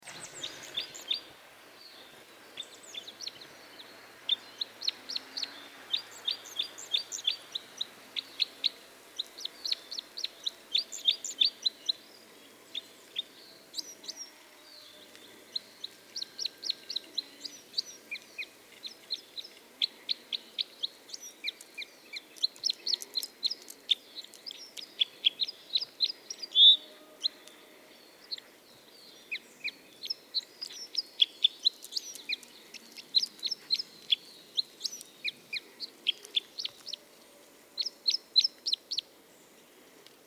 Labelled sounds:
Red Crossbill (Loxia curvirostra)
- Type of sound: song
- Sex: male
- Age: adult
- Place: Stange, Innlandet, Norway
- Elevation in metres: 150
- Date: 2022-02-13 13:28